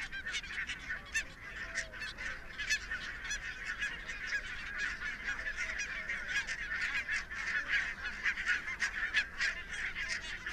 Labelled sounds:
Barnacle Goose (Branta leucopsis)